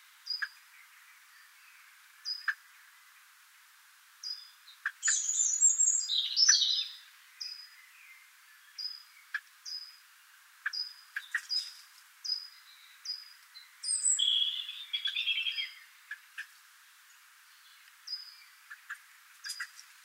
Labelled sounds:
European Robin (Erithacus rubecula)
- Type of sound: song